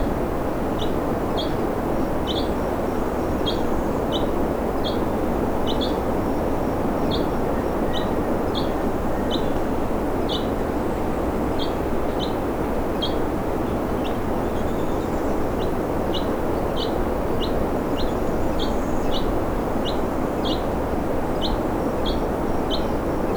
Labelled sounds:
Choco Tyrannulet (Zimmerius albigularis)
- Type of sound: begging call